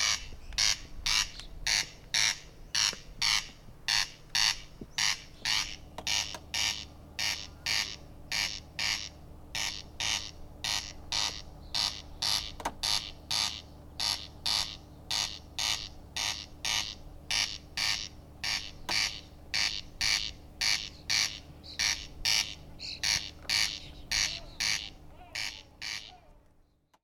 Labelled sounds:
Corn Crake (Crex crex)
- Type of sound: call